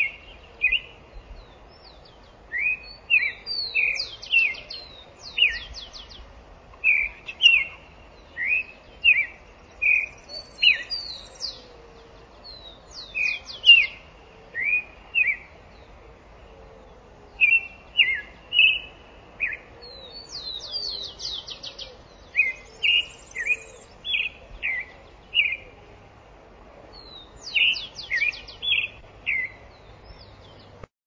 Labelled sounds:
Creamy-bellied Thrush (Turdus amaurochalinus)
- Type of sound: song